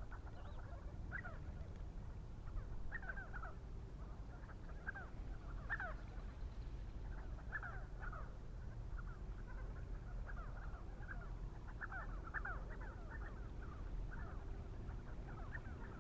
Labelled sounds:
Spotted Sandgrouse (Pterocles senegallus)
- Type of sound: call